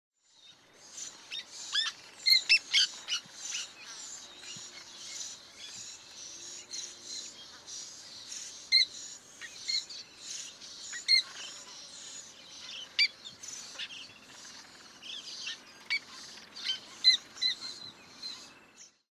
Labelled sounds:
Grey-capped Social Weaver (Pseudonigrita arnaudi)
- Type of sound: call
- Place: South of Yabello, Ethiopia
- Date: 2015-12-15 12:00
- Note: Adult and juvenile calls